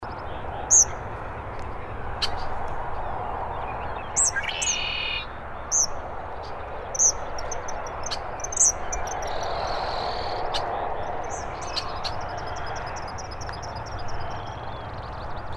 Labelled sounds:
Eastern Kingbird (Tyrannus tyrannus)
- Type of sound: call
- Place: Teller Farms, Boulder County, Colorado, United States
- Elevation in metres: 1600
- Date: 2015-06-01 06:24